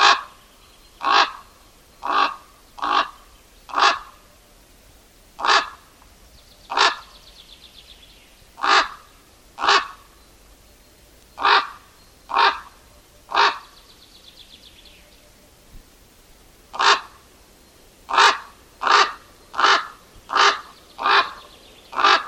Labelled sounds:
Northern Raven (Corvus corax)
- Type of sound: call